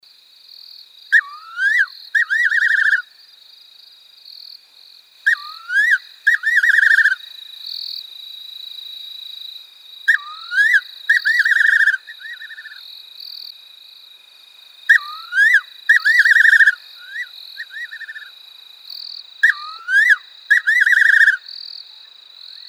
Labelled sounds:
Fiery-necked Nightjar (Caprimulgus pectoralis)
- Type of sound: song
- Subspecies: fervidus
- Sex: male
- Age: adult
- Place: Mbombela (near White River), Ehlanzeni, Mpumalanga, South Africa
- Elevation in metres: 900
- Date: 1974-09-23 04:30